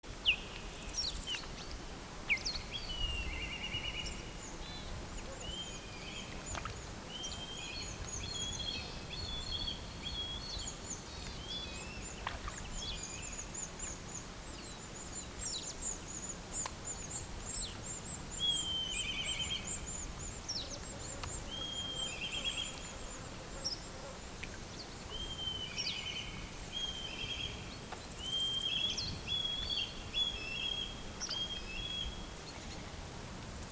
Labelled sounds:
Black Kite (Milvus migrans)
- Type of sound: begging call, call
- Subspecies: lineatus
- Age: juvenile
- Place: Yurinskiy Rayon, Mari El Republic, Russian Federation
- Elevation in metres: 70
- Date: 2019-08-21 10:30